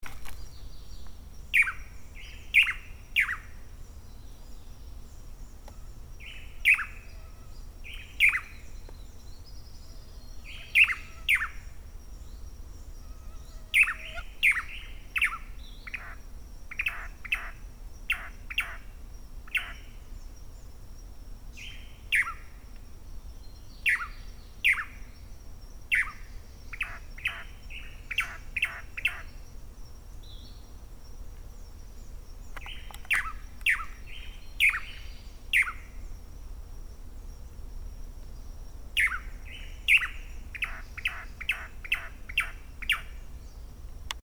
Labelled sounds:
Blue Manakin (Chiroxiphia caudata)
- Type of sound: song
- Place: Botucatu, São Paulo, Brazil
- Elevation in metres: 850
- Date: 2018-02-09 09:00